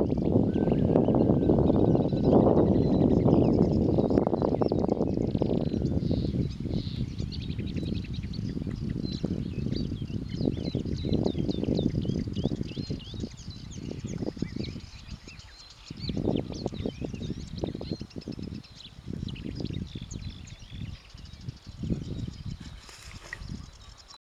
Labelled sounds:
Marsh Warbler (Acrocephalus palustris)
- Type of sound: song